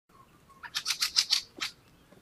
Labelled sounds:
Fieldfare (Turdus pilaris)
- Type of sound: call
- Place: Oder-Spree (near Tauche), Brandenburg, Germany
- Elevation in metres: 70
- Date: 2019-09-28 07:56